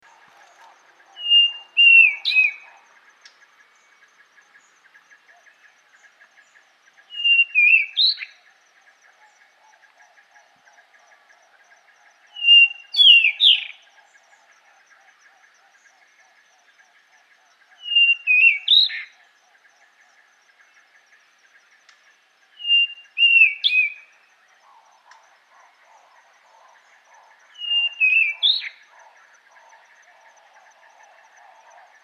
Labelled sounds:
Olive-flanked Ground Robin (Cossypha anomala)
- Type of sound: song
- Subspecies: grotei
- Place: Kilosa, Morogoro Region, Tanzania
- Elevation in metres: 1900
- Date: 2017-10-14 13:26